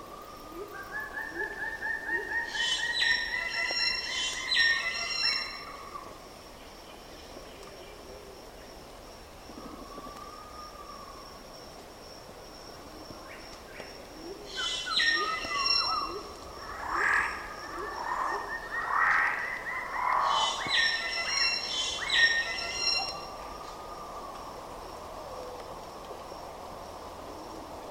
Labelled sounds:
Hooded Pitohui (Pitohui dichrous)
- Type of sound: call